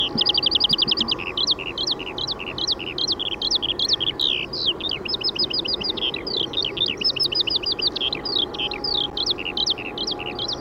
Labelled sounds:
Eurasian Skylark (Alauda arvensis)
- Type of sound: song
- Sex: male
- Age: adult
- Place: Arrondissement de Saint-Jean-d'Angély (near Chantemerle-sur-la-Soie), Charente-Maritime, Nouvelle-Aquitaine, France
- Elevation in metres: 50
- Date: 2022-04-13 07:00